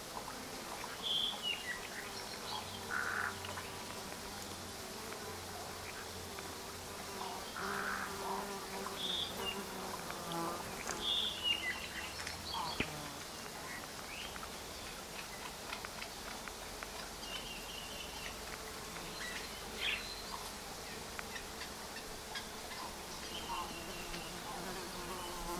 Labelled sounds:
Akohekohe (Palmeria dolei)